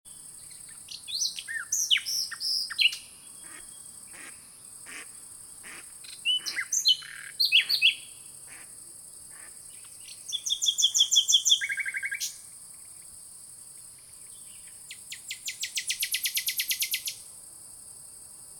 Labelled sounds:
Common Nightingale (Luscinia megarhynchos)
- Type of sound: song
- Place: Pianoro, Città Metropolitana di Bologna, Emilia-Romagna, Italy
- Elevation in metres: 120
- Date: 2017-06-13 21:30